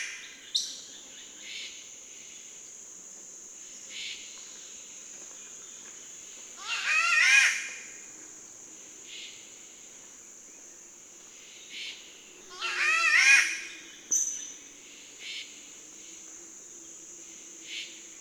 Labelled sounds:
Spotted Catbird (Ailuroedus maculosus)
- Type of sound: call